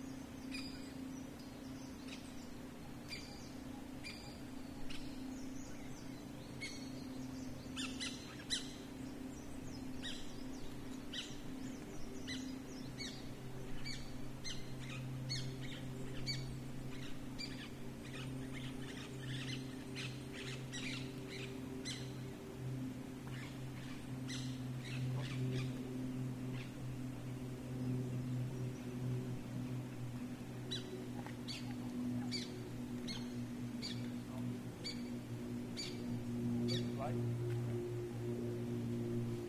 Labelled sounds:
Flame-winged Parakeet (Pyrrhura calliptera)